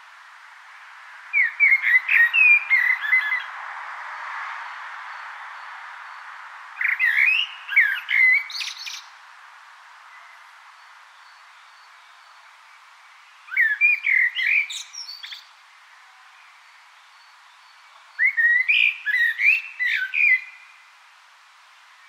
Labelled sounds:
Common Blackbird (Turdus merula)
- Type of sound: song